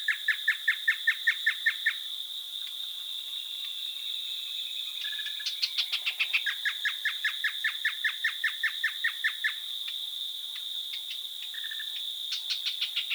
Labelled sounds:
Chattering Gnatwren (Ramphocaenus sticturus)